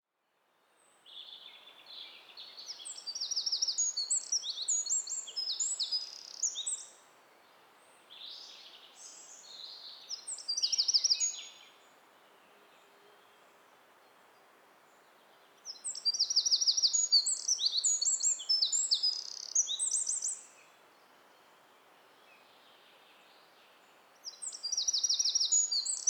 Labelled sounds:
Eurasian Wren (Troglodytes troglodytes)
- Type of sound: song
- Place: Gmina Lipowa (near Lipowa), Powiat żywiecki, Śląskie, Poland
- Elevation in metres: 700
- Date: 2021-06-27 12:35
- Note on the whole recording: Mixed mountain forest, ME 66, Tascam DR-100 MK III